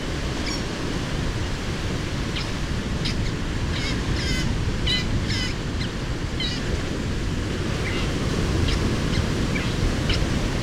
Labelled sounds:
Fork-tailed Drongo (Dicrurus adsimilis)
- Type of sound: song
- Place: Turtle Bay Hotel, Watamu, Kenya
- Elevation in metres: 20
- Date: 2022-11-27 07:00
- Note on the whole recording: Near the Sea